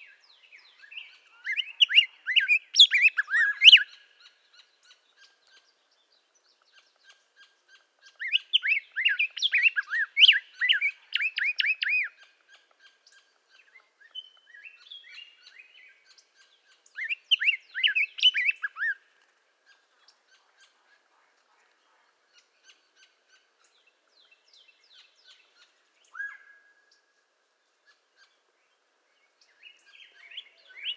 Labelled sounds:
Yellow Grosbeak (Pheucticus chrysopeplus)
- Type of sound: song